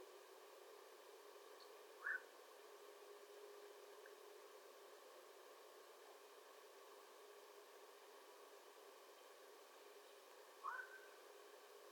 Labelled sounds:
Black-crowned Night Heron (Nycticorax nycticorax)
- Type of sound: nocturnal flight call
- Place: Bünde, Nordrhein - Westfalen, Germany
- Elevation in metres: 78
- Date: 2023-08-29 03:30